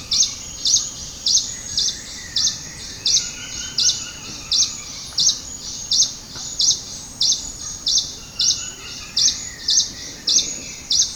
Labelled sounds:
Long-billed Hermit (Phaethornis longirostris)
- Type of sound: song